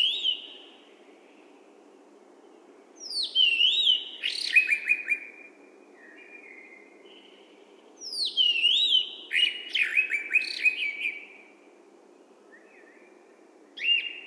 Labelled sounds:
Chinese Blackbird (Turdus mandarinus)
- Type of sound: dawn song